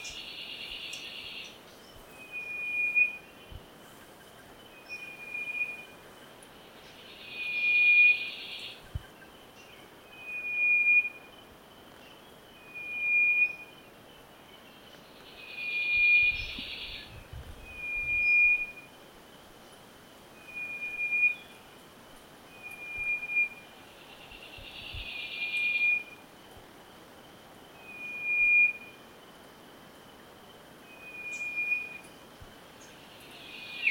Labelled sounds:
Rubeho Warbler (Scepomycter rubehoensis)
- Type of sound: song
- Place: Kilosa, Morogoro Region, Tanzania
- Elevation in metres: 1850
- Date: 2015-09-22 17:00
- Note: Around scrubby base to mountain trail through remnants of Mamiwa forest reserve above the village of Masenge. A common bird in this area, calling a great deal at this time